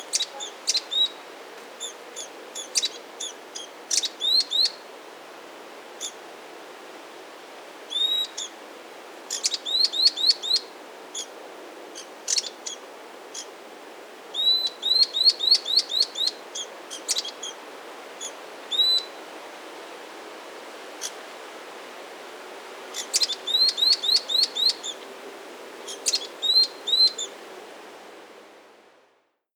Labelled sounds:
Brown-capped Tyrannulet (Ornithion brunneicapillus)
- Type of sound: call
- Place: Parque Metropolitano, Panama City, Panama
- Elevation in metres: 130
- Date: 2019-01-25 10:00